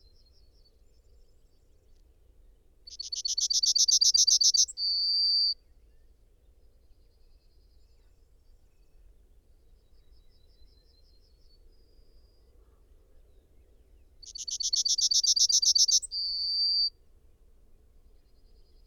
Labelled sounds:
Yellowhammer (Emberiza citrinella)
- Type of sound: song